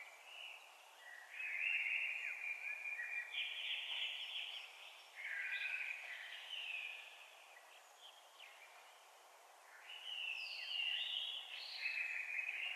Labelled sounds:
Chinese Blackbird (Turdus mandarinus)